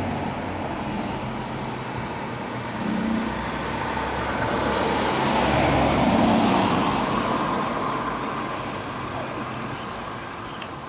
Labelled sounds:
Common Myna (Acridotheres tristis)